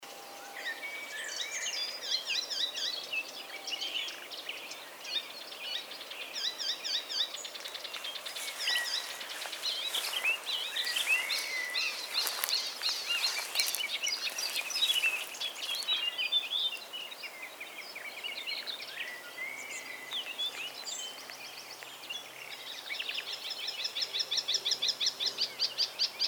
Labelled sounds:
Icterine Warbler (Hippolais icterina)
- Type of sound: song
- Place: Castricum, Castricum, Noord-Holland, Netherlands
- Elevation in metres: 0
- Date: 2019-06-14 21:25